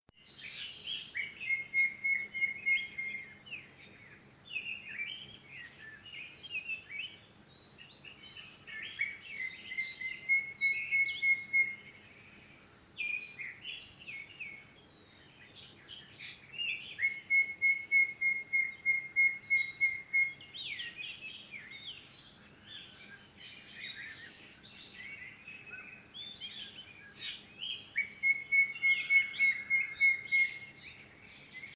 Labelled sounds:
White-bellied Drongo (Dicrurus caerulescens)
- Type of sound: song
- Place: Bardez (near Penha de França), North Goa, Goa, India
- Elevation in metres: 40
- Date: 2018-05-06 05:45
- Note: Bird not seen at the time of recording but seen later with the same call. Heard it calling in this manner only during early hours of the morning